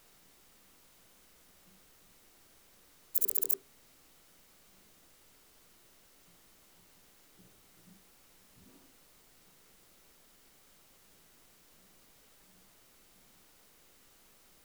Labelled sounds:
Graceful Bush-cricket (Pachytrachis gracilis)
- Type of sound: calling song